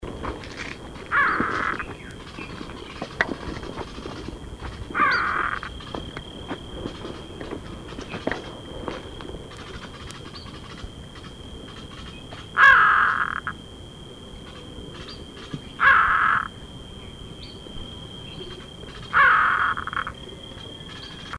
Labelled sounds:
Collared Antshrike (Thamnophilus bernardi)
- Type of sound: call
- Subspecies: bernardi
- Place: Guayas: Colinas de Engunga, Ecuador
- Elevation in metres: 100
- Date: 1992-07-24